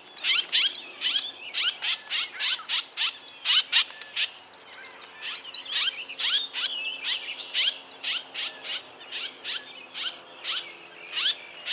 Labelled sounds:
Baltimore Oriole (Icterus galbula)
- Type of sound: alarm call